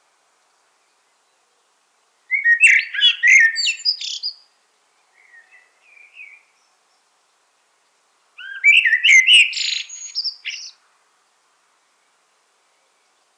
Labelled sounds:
Common Blackbird (Turdus merula)
- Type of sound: song